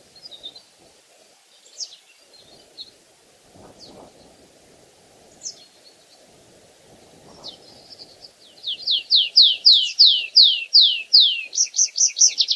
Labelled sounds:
Tree Pipit (Anthus trivialis)
- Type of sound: song